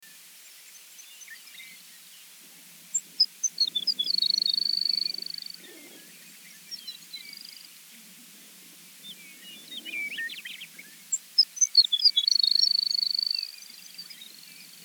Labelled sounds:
Baird's Sparrow (Centronyx bairdii)
- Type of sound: song
- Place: BLM grasslands, north of Glasgow, Valley County, Montana, United States
- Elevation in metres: 850
- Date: 2017-05-30 06:35